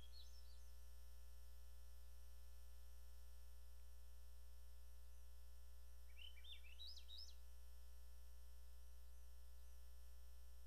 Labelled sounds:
Swainson's Thrush (Catharus ustulatus)
- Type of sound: song